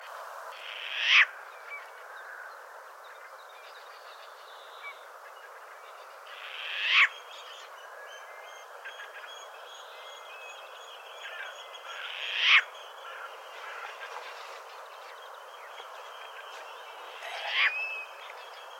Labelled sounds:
Short-eared Owl (Asio flammeus)
- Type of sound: alarm call, call
- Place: TISNES, TROMSØ, Norway
- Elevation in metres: 0
- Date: 2017-05-17 04:30
- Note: Bird sitting in 2.5 meter birch tree, being mobbed by crows and gulls